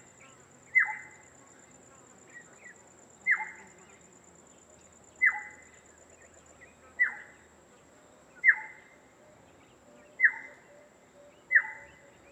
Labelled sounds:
Black-headed Oriole (Oriolus larvatus)
- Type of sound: call